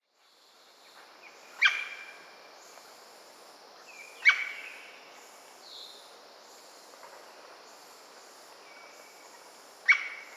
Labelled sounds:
Greater Yellownape (Chrysophlegma flavinucha)
- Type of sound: call
- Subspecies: flavinucha
- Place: Kalsee Eco-Lodge, Annapurna, Pokhara, Nepal
- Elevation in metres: 1900
- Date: 2023-10-29 07:20